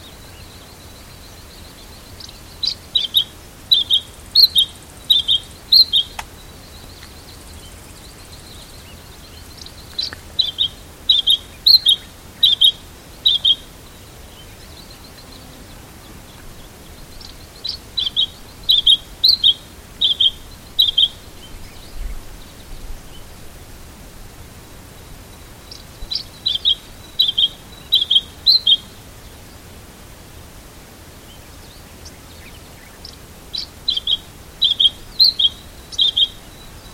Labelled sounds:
Long-billed Crombec (Sylvietta rufescens)
- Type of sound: song